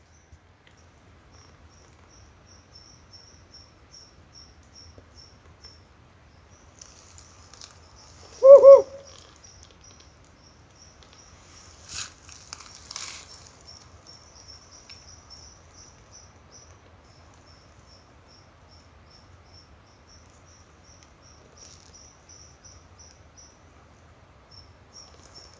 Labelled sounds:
Himalayan Owl (Strix nivicolum)
- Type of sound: call, song
- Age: adult
- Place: Mồ Dề, Mù Cang Chải District, Yên Bái, Vietnam
- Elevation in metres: 2100
- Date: 2020-10-20 22:20